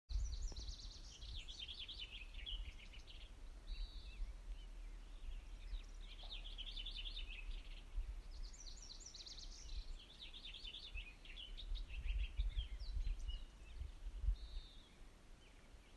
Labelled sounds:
Purple Finch (Haemorhous purpureus)
- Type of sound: song
- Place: Camas Meadows, Chelan County, Washington, United States
- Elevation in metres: 900
- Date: 2020-05-23 13:24